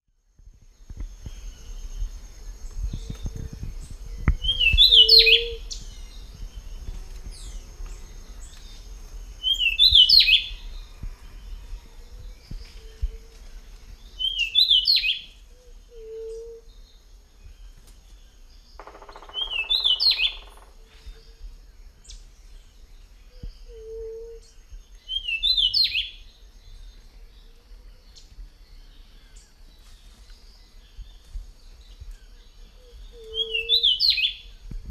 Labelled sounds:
Rufous-breasted Wren (Pheugopedius rutilus)
- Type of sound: song
- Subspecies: hyperythrus
- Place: Bocana de Puriscal, San José, Costa Rica
- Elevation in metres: 650
- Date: 2019-04-05 10:00
- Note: a couple singing naturally